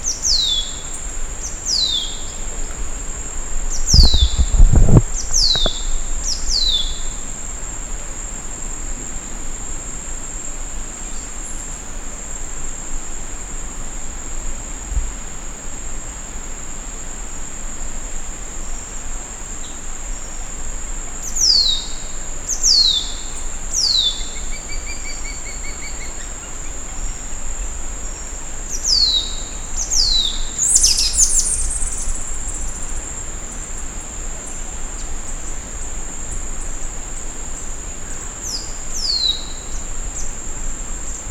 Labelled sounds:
White-throated Shrike-Tanager (Lanio leucothorax)
- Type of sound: song